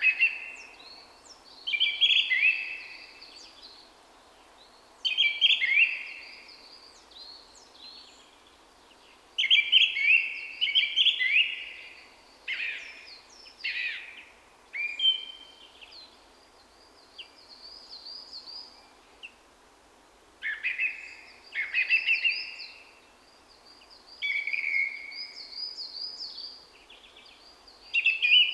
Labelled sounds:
Song Thrush (Turdus philomelos)
- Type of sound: song